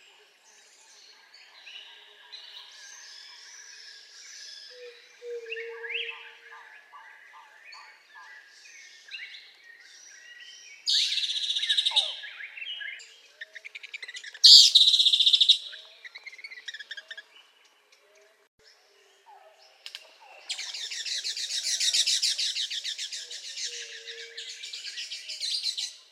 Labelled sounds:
Thick-billed Kingbird (Tyrannus crassirostris)
- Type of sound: call